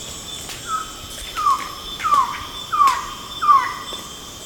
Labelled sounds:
Red-naped Trogon (Harpactes kasumba)
- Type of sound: song
- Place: Panti Bird Sanctuary, Johor, Malaysia
- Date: 2020-03-13 08:26